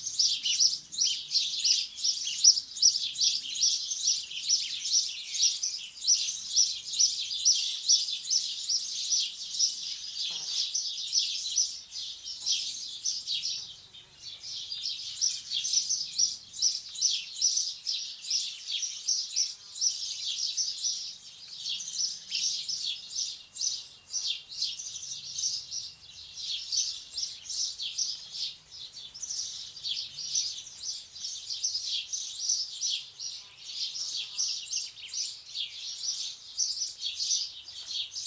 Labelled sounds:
House Sparrow (Passer domesticus)